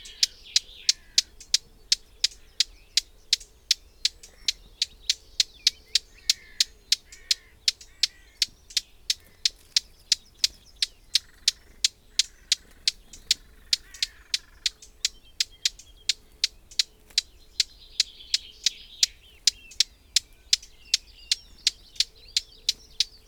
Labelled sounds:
Lesser Whitethroat (Curruca curruca)
- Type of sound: call